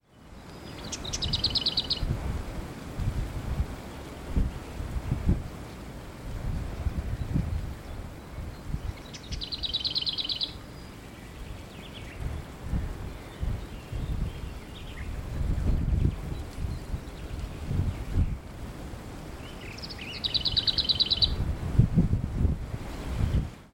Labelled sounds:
Lesser Whitethroat (Curruca curruca)
- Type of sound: song
- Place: Berlin, Berlin, Germany
- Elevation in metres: 70
- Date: 2009-04-25 00:00